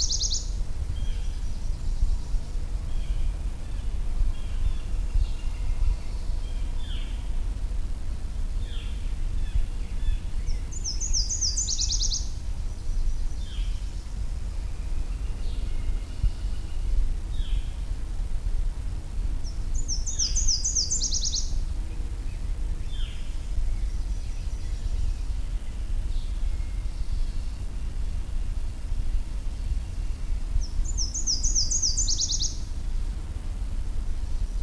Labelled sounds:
Nashville Warbler (Leiothlypis ruficapilla)
- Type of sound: song